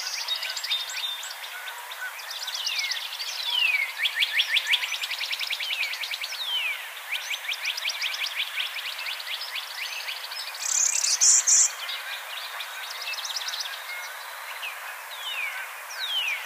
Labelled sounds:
Golden-winged Warbler (Vermivora chrysoptera)
- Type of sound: song